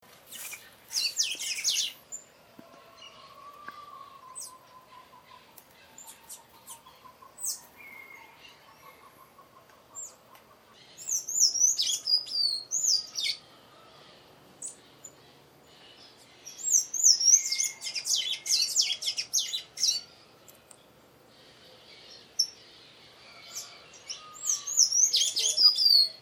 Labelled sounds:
Sayaca Tanager (Thraupis sayaca)
- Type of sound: song
- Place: Reserva do Setor Sítio de Recreio Caraíbas-Goiânia, Goiás, Brazil
- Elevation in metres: 750
- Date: 2019-09-14 6:34